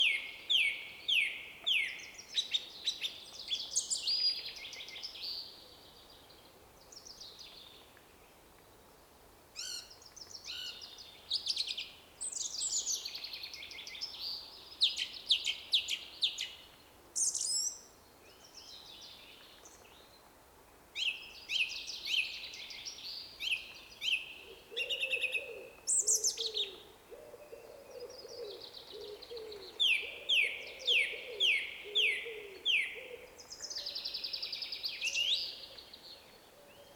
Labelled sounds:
Song Thrush (Turdus philomelos)
- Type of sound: song
- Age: adult
- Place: Arrondissement de Poitiers (near Quinçay), Vienne, Nouvelle-Aquitaine, France
- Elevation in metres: 130
- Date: 2011-03-19 08:00